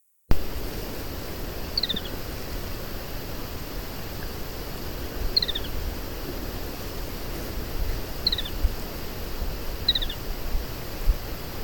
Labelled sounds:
Magellanic Tapaculo (Scytalopus magellanicus)
- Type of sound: call
- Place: Cabo de Hornos, Antártica Chilena, Magallanes and Chilean Antarctica, Chile
- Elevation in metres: 30
- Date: 2024-03-09 08:30